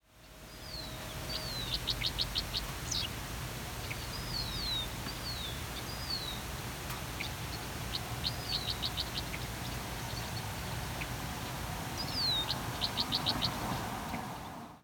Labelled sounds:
Dickcissel (Spiza americana)
- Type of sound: call
- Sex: male
- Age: adult
- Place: St Vrain Rd, Boulder Cty, Colorado, United States
- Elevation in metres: 1600
- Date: 2021-06-30 17:28
- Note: Natural vocalization from a damp medium height grassy field. Bird # 1